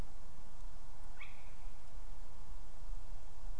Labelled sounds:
Spotted Crake (Porzana porzana)
- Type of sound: nocturnal flight call
- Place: Gmina Jeziorzany (near Blizocin), Lubartów County, Lublin Voivodeship, Poland
- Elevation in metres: 130
- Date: 2022-04-20 23:30